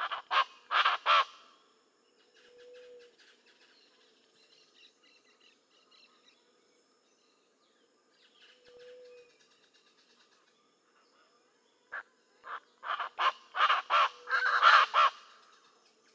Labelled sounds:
Speckled Chachalaca (Ortalis guttata)